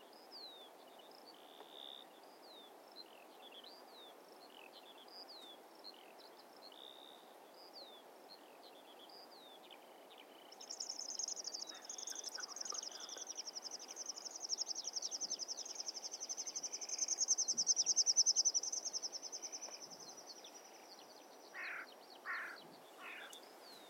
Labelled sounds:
Little Bustard (Tetrax tetrax)
- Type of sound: song